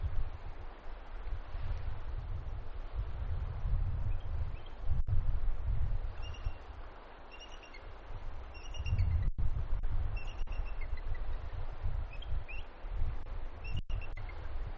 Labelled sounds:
Bald Eagle (Haliaeetus leucocephalus)
- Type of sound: call
- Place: Walker Lake Swan Island, Alaska, United States
- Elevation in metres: 218
- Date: 2014-06-15